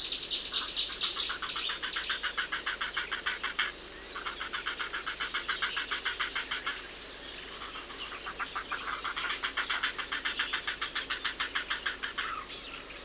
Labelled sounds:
Grey Heron (Ardea cinerea)
- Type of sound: call